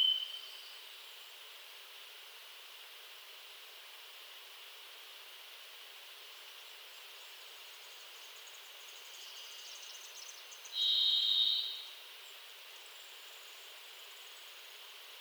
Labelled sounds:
Varied Thrush (Ixoreus naevius)
- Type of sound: song